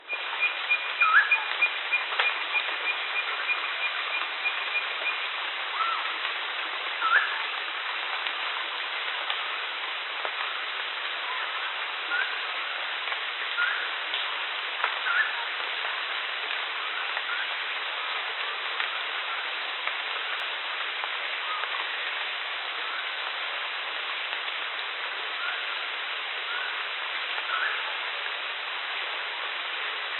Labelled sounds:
Short-tailed Nighthawk (Lurocalis semitorquatus)
- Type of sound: flight call
- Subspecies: nattererii
- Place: Estação Ecológica de Murici, Alagoas, Brazil
- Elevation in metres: 110
- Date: 2004-09-07 05:00
- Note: Flying over forest, very early in the morning. Filtered and intervals between calls reduced